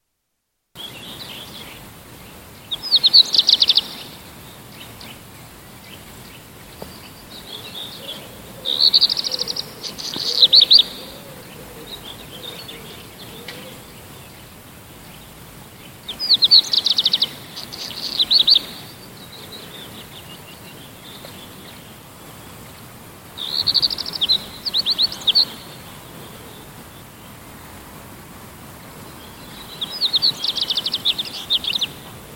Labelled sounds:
Black Redstart (Phoenicurus ochruros)
- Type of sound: song
- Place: Tidaholm, Tidaholm Municipality, Västra Götalands län, Sweden
- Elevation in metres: 150
- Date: 2020-05-31 07:00